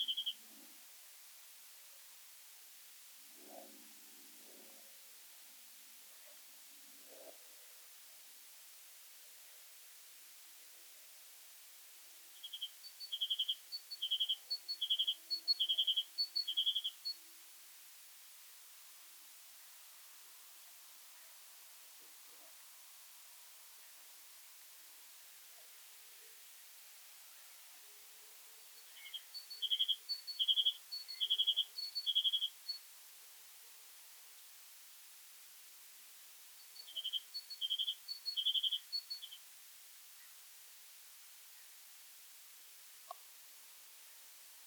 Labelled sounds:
Great Tit (Parus major)
- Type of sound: song